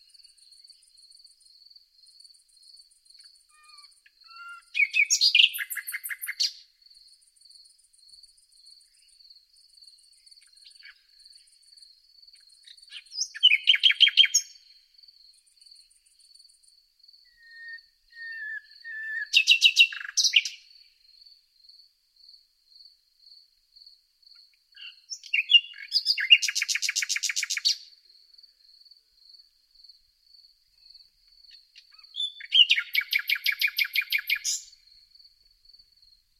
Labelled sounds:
Common Nightingale (Luscinia megarhynchos)
- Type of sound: song